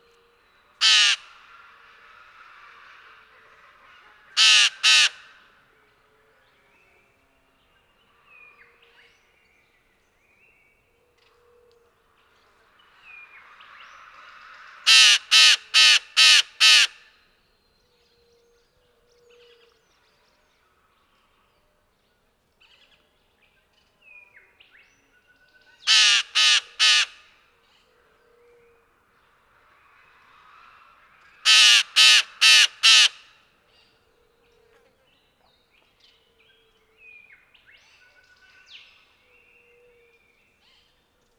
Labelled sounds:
Purplish-backed Jay (Cyanocorax beecheii)
- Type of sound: call